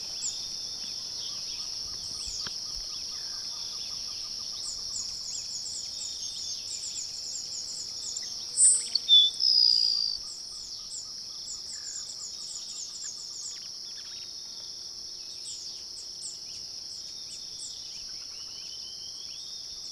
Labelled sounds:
Grassland Sparrow (Ammodramus humeralis)
- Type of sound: song